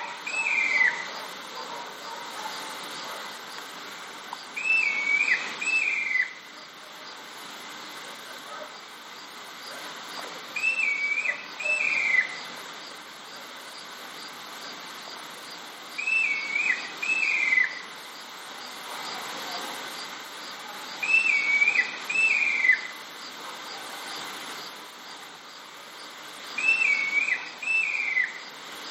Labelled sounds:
Montane Nightjar (Caprimulgus poliocephalus)
- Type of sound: nocturnal flight call